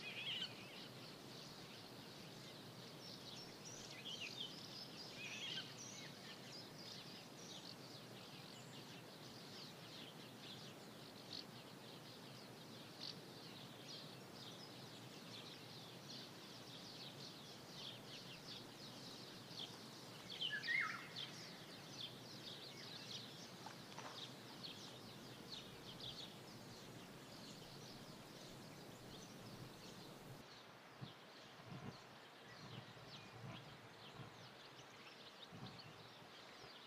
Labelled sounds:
Eurasian Golden Oriole (Oriolus oriolus)